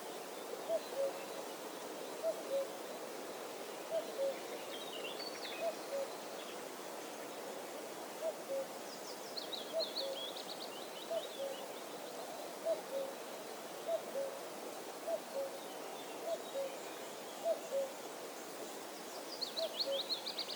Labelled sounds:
Eurasian Blackcap (Sylvia atricapilla)